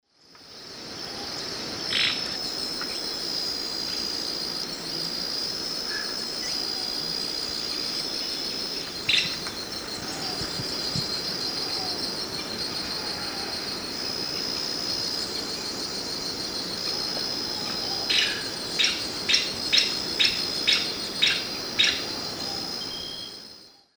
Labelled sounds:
Golden-winged Tody-Flycatcher (Poecilotriccus calopterus)
- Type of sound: call
- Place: Napo: km 35 Narupa-Loreto road, Ecuador
- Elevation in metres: 1050